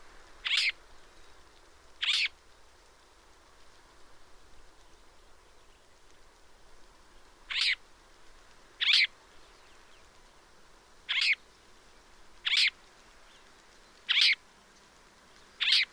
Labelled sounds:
Lesser Grey Shrike (Lanius minor)
- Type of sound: song and call